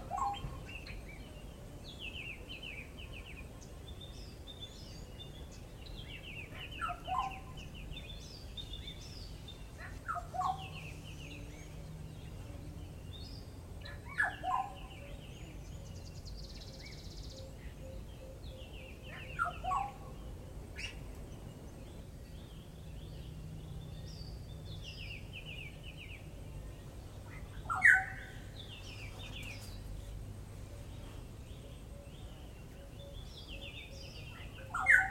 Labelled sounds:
Black-headed Oriole (Oriolus larvatus)
- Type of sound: song